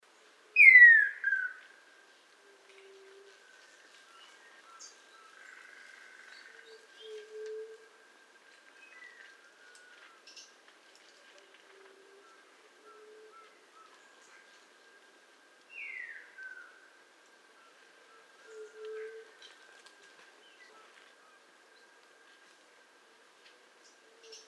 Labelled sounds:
Long-tailed Manakin (Chiroxiphia linearis)
- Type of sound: call
- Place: Paval, Chiapas, Mexico
- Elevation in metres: 800
- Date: 2015-03-28 12:42